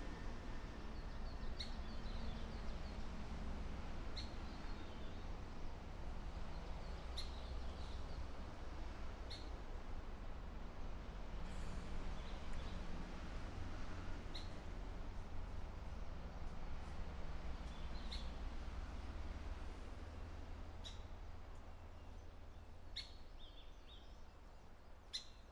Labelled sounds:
Great Spotted Woodpecker (Dendrocopos major)
- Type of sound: call